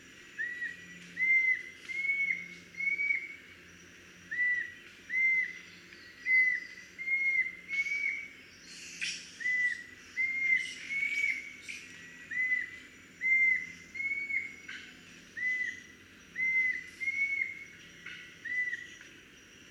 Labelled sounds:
Cinnamon Attila (Attila cinnamomeus)